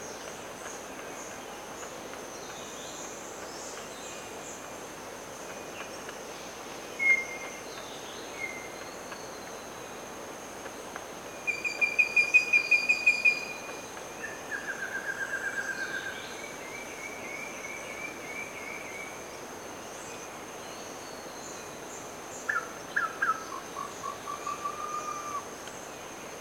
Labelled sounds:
Scarlet-rumped Cacique (Cacicus microrhynchus)
- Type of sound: song